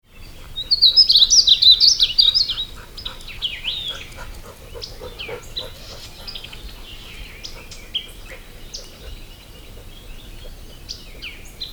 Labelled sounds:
Painted Bunting (Passerina ciris)
- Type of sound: song
- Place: Athens, Henderson County, Texas, United States
- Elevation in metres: 125
- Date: 2015-07-04 07:30
- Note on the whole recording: RØDE NTG2 on iphone. IKmultimedia iRig preamp